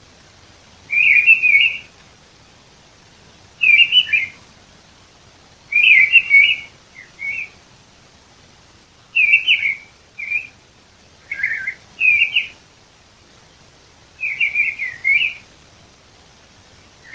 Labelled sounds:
Mistle Thrush (Turdus viscivorus)
- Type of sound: song